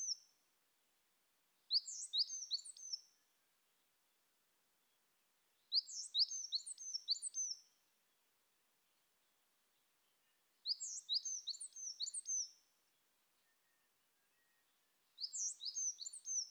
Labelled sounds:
Yellow-bellied Tit (Pardaliparus venustulus)
- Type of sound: song